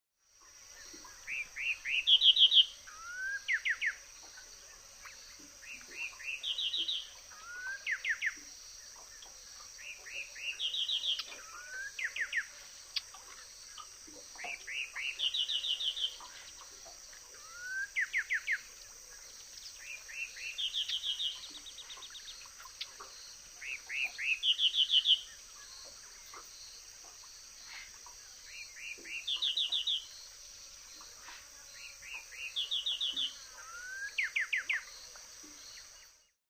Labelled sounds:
Grey-capped Warbler (Eminia lepida)
- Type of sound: song
- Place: Murchison falls National Park, Uganda
- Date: 2022-06-17 08:30